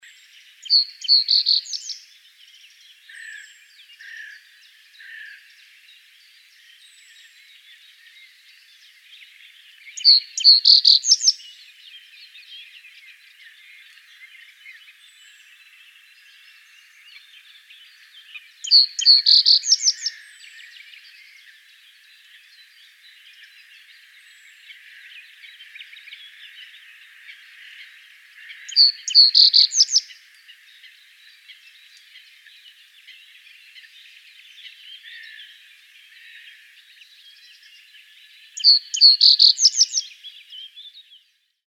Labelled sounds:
Common Reed Bunting (Emberiza schoeniclus)
- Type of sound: song
- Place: Fontaine-Française, Côte-d'Or, Bourgogne, France
- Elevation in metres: 220
- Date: 2013-04-24 07:30